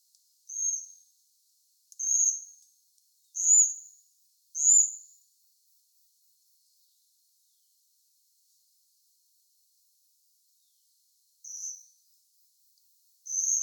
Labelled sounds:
Yellow-olive Flatbill (Tolmomyias sulphurescens)
- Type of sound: song
- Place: Calakmul, Campeche, Mexico
- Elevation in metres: 240
- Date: 2016-08-17 08:00